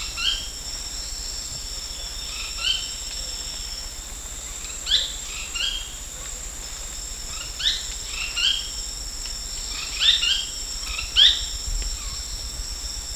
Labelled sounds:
Chestnut-throated Spinetail (Synallaxis cherriei)
- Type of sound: song